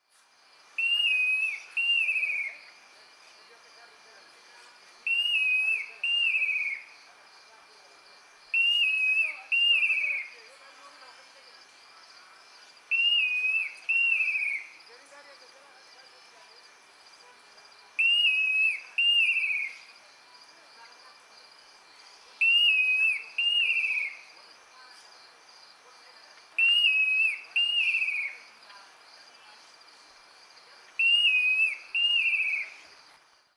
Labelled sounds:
Montane Nightjar (Caprimulgus poliocephalus)
- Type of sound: song
- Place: Hill View, Spring Valley, Nairobi, Kenya
- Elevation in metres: 1800
- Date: 2018-09-09 18:00